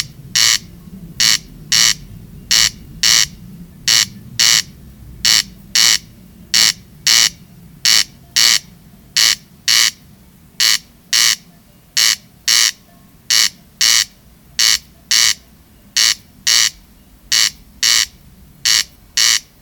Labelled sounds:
Corn Crake (Crex crex)
- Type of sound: song